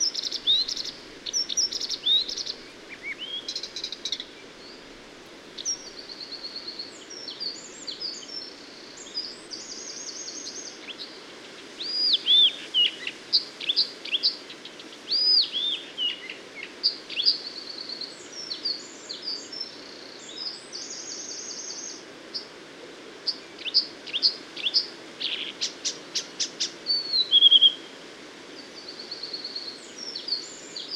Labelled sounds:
Blyth's Reed Warbler (Acrocephalus dumetorum)
- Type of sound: song